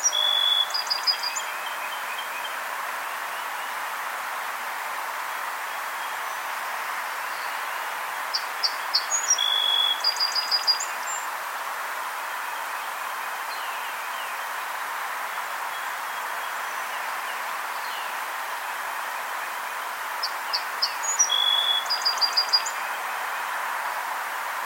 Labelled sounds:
Song Sparrow (Melospiza melodia)
- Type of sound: song